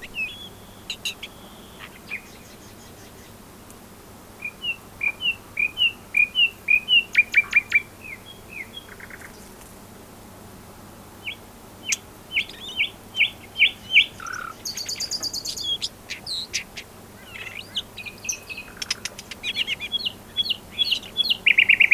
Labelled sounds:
Common Nightingale (Luscinia megarhynchos)
- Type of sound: song